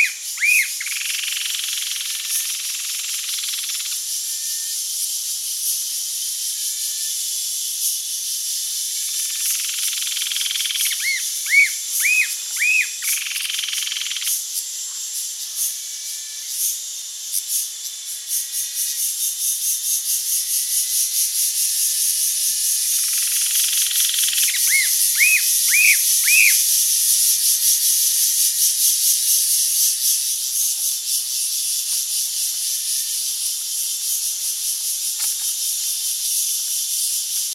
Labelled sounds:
Pale-browed Treehunter (Cichlocolaptes leucophrus)
- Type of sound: song